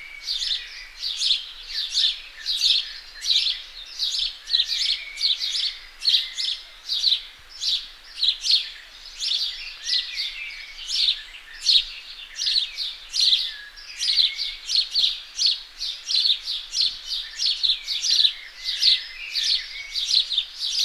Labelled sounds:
House Sparrow (Passer domesticus)
- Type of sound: call